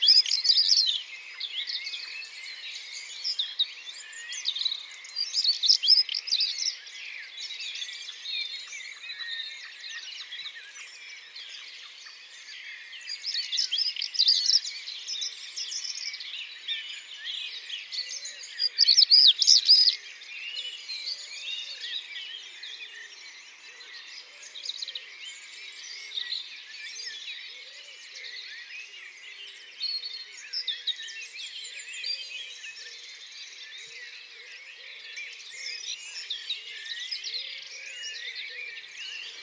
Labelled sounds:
European Stonechat (Saxicola rubicola)
- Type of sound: song